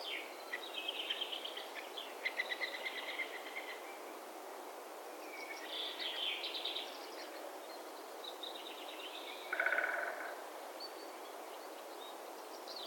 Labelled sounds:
Great Spotted Woodpecker (Dendrocopos major)